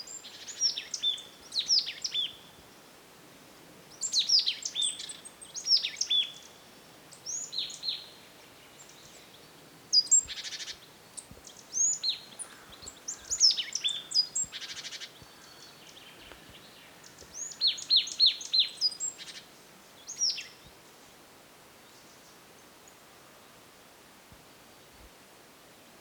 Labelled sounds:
Marsh Tit (Poecile palustris)